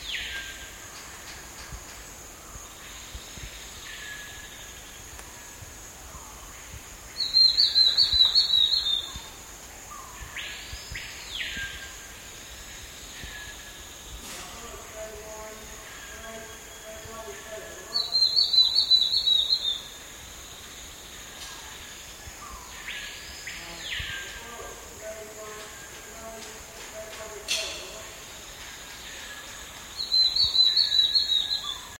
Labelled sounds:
Ferruginous-backed Antbird (Myrmoderus ferrugineus)
- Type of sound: song